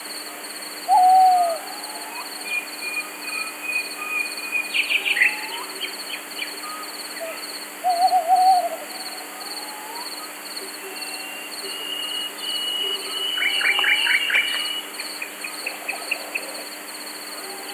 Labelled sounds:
Tawny Owl (Strix aluco)
- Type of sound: alarm call, call, song
- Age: adult
- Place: Hotel El Horcajo (near Montecorto), Málaga, Andalusia, Spain
- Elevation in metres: 440
- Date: 2023-04-20 05:00
- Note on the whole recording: Droprig tied to tree overnight ab. 1.7 mtr above groundlevel. Birds singing during darkness